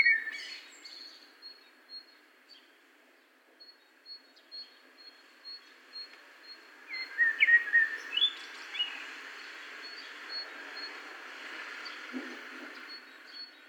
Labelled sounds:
Common Blackbird (Turdus merula)
- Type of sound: song